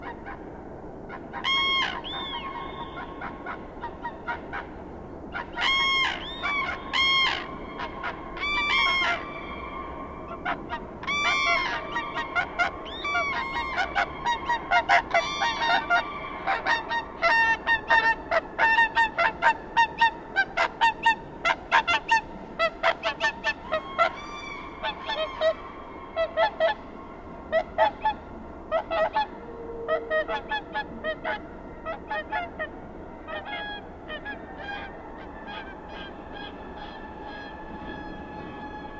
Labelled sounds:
Whooper Swan (Cygnus cygnus)
- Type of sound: flight call
- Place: Jönköping, Jönköpings län, Sweden
- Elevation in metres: 220
- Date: 2015-03-19 07:00